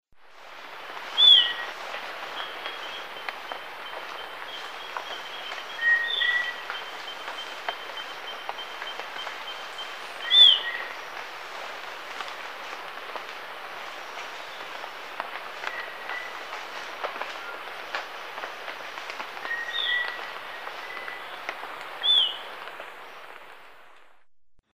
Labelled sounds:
Ochre-breasted Antpitta (Grallaricula flavirostris)
- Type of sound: song
- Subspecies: mindoensis
- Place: Nariño: Río Ñambí, Colombia
- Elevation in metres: 1250